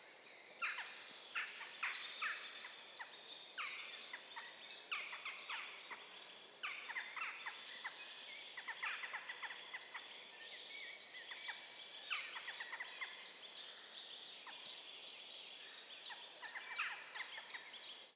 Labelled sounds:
Western Jackdaw (Coloeus monedula)
- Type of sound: call
- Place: Gießen (near Hungen), Gießen, Hessen, Germany
- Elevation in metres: 240
- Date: 2021-04-01 11:00
- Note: 5 birds